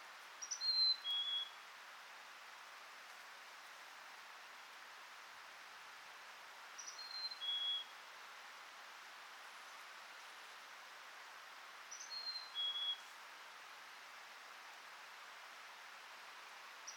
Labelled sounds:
Black-capped Chickadee (Poecile atricapillus)
- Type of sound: song